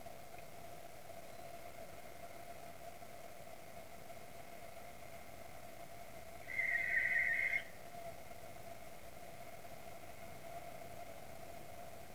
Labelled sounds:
Western Barn Owl (Tyto alba)
- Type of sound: call
- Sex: male
- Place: Tacumshin Lake (East End), County Wexford, Ireland
- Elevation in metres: 0
- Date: 2023-10-30 01:30